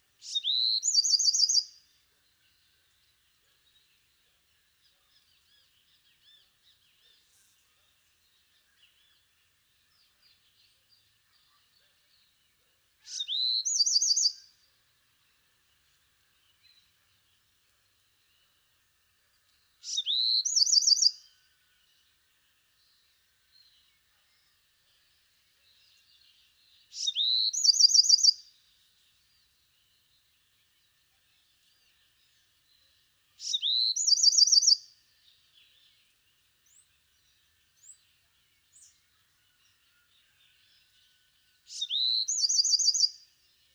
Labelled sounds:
Bewick's Wren (Thryomanes bewickii)
- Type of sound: song